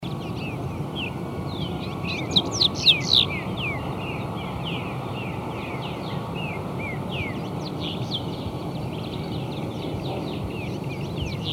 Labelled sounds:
Drab Seedeater (Sporophila simplex)
- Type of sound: call, song
- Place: Cajamarca: 5 km NE Jaen, Peru
- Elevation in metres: 865
- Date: 2002-12-04 11:15